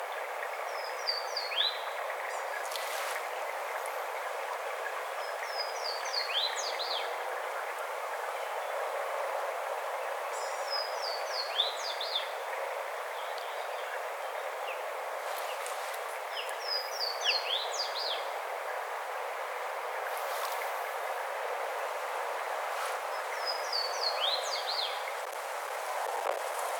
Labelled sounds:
Swainson's Warbler (Limnothlypis swainsonii)
- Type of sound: song
- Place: Sandy Hook, Monmouth Co., NJ, United States
- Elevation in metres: 0
- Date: 2021-04-23 07:30